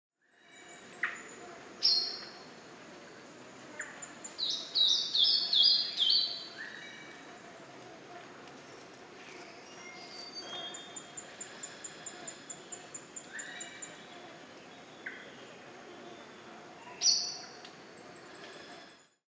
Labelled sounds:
Yellow-bellied Longbill (Toxorhamphus novaeguineae)
- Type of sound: call, song
- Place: near Marandan Weser, Batanta, Indonesia
- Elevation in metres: 30
- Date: 2019-08-26 08:00